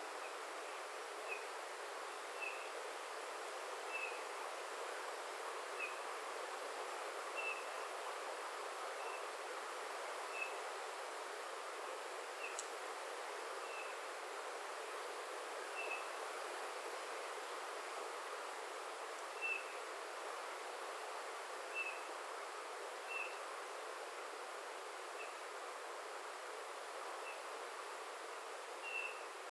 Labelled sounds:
Eurasian Bullfinch (Pyrrhula pyrrhula)
- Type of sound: call